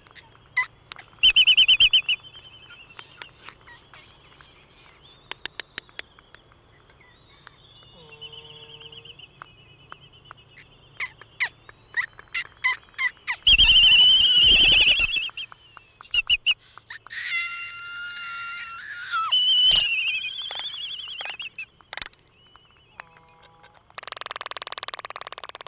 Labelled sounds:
Laysan Albatross (Phoebastria immutabilis)